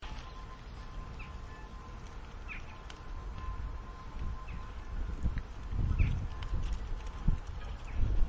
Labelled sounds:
Western Jackdaw (Coloeus monedula)
- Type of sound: flight call
- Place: Kęty Sobieskiego Przedszkole (near Kęty), Powiat oświęcimski, Małopolskie, Poland
- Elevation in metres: 280
- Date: 2022-02-16 13:50
- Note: flock with some rooks